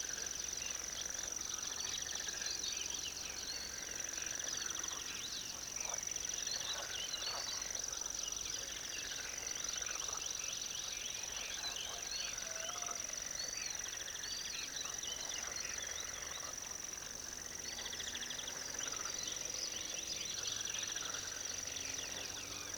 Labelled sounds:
Common Grasshopper Warbler (Locustella naevia)
- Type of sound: song